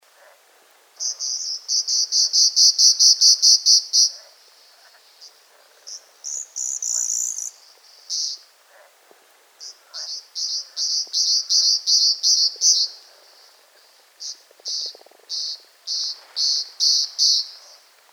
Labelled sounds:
Cyprus Wheatear (Oenanthe cypriaca)
- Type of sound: song
- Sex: male
- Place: Akamas Peninsula NP, Paphos, Cyprus
- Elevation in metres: 300
- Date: 2022-04-22 10:30